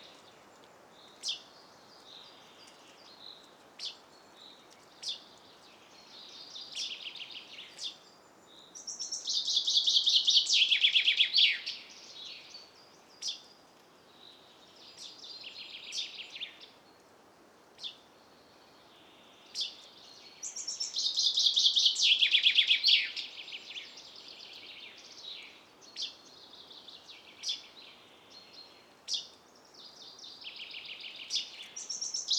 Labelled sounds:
Common Chaffinch (Fringilla coelebs)